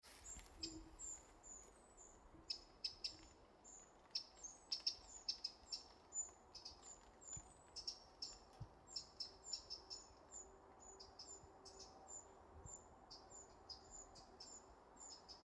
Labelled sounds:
Eurasian Wren (Troglodytes troglodytes)
- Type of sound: alarm call, call
- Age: juvenile
- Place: Wejherowo, wejherowski, pomorskie, Poland
- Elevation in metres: 90
- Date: 2016-08-01 10:30